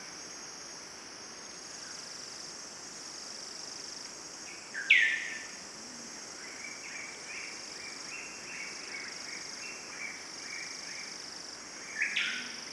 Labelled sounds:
Black-sided Robin (Poecilodryas hypoleuca)
- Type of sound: call